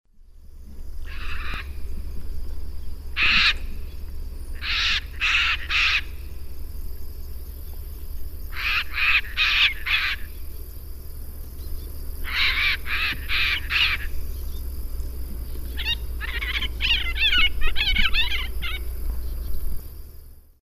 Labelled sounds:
Chestnut-fronted Macaw (Ara severus)
- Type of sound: flight calls
- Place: Napo: km 11.6 Narupa-Loreto road, Ecuador
- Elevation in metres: 1275